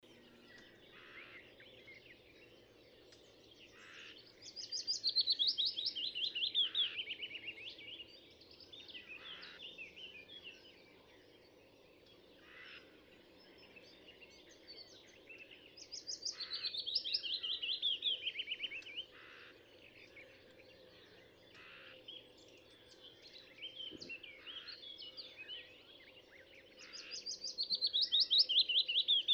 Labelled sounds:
Willow Warbler (Phylloscopus trochilus)
- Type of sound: song
- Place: Petit-Noir, Jura, Franche-Comté, France
- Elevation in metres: 180
- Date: 2006-04-30 08:30